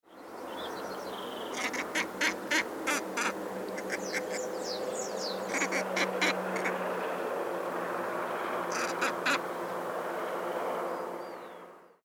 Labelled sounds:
Mountain Caracara (Phalcoboenus megalopterus)
- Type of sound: call
- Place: Lake Huacarpay, Cusco, Peru
- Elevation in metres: 3100
- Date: 2016-12-29